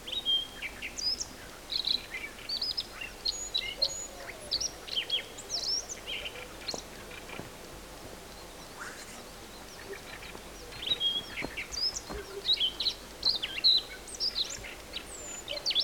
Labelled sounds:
Siberian Rubythroat (Calliope calliope)
- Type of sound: song